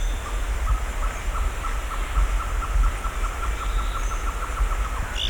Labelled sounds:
Great Antshrike (Taraba major)
- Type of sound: song
- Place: Rio Grande, Sierra de Imataca, Bolivar, Venezuela
- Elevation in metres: 320
- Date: 1994-07-15
- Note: Unknown call mars final note